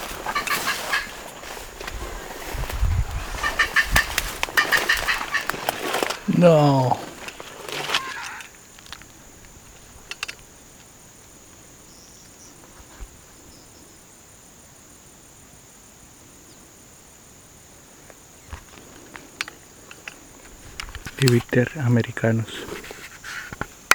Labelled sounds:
Red-throated Caracara (Ibycter americanus)
- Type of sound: call